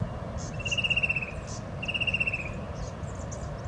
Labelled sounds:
Fan-tailed Cuckoo (Cacomantis flabelliformis)
- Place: Ben Boyd National Park -- Green Cape, Australia
- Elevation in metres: 110
- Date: 2020-10-04 07:18